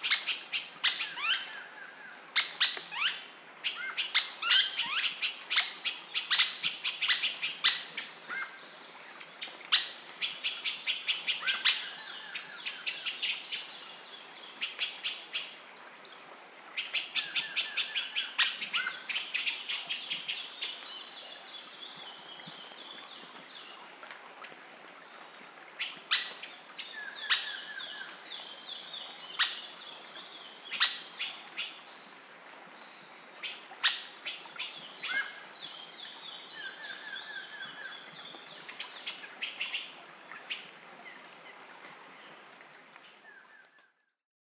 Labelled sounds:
Red-crowned Ant Tanager (Habia rubica)
- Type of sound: alarm call